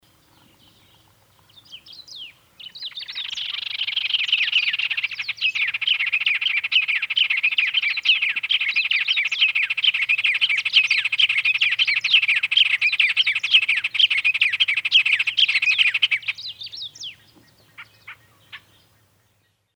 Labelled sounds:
White-rumped Tanager (Cypsnagra hirundinacea)
- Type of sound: duet, song
- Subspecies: hirundinacea
- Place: Emas National Park, Goias State, Brazil
- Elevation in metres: 780
- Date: 2001-04-14 07:28